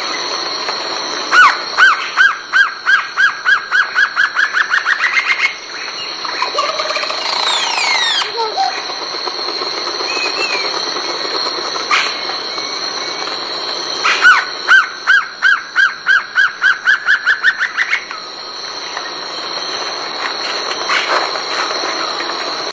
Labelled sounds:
Black-crested Antshrike (Sakesphorus canadensis)
- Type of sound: song